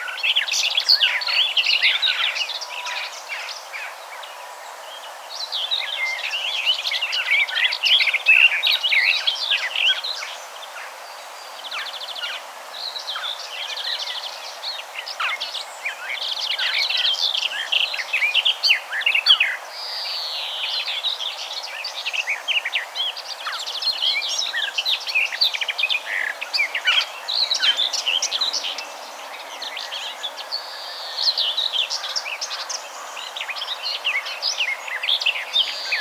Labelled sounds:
Common Whitethroat (Curruca communis)
- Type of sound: song